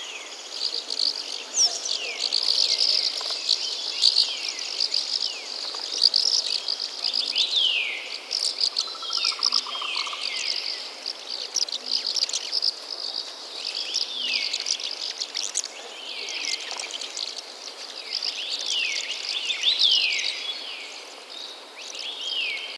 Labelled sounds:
Asian House Martin (Delichon dasypus)
- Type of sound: flight call